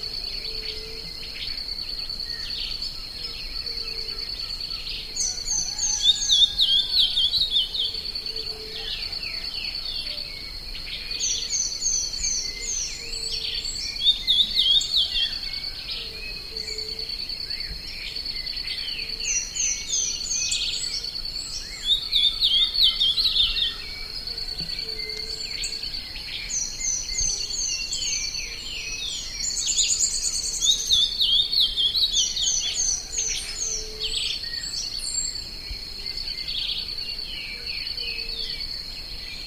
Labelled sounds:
Ultramarine Grosbeak (Cyanoloxia brissonii)
- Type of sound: song